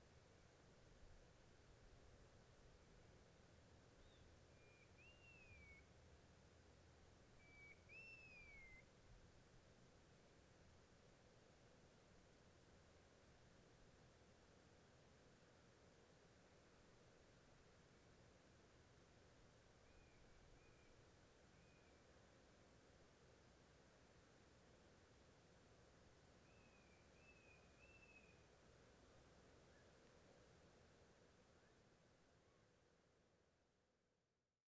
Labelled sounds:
European Golden Plover (Pluvialis apricaria)